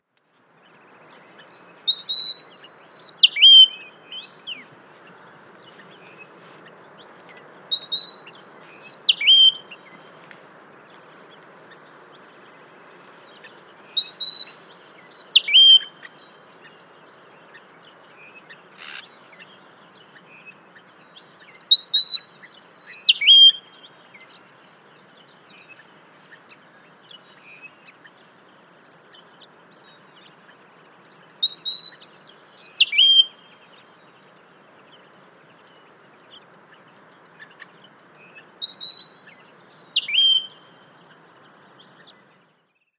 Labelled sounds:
Western Bristlebird (Dasyornis longirostris)
- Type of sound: song
- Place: Arpenteur Nature Reserve, Cheynes Beach, Western Australia, Australia
- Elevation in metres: 30
- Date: 2017-07-27 07:30